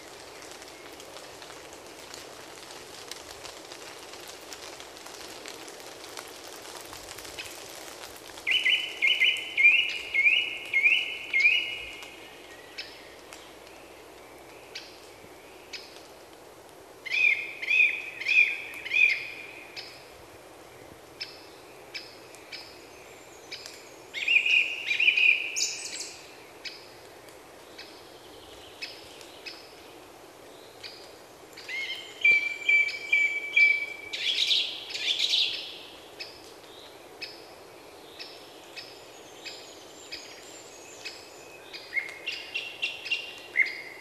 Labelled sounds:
Song Thrush (Turdus philomelos)
- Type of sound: song